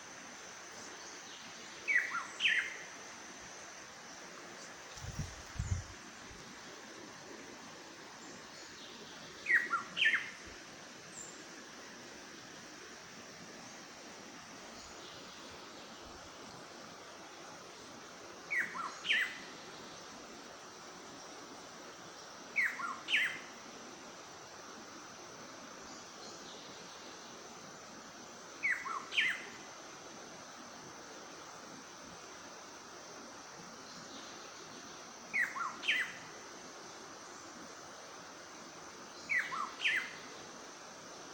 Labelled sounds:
Rosy Thrush-tanager (Rhodinocichla rosea)
- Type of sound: song